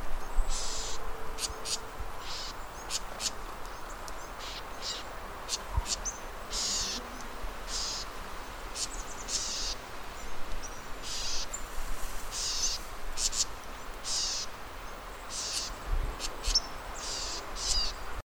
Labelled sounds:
House Wren (Troglodytes aedon)
- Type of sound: call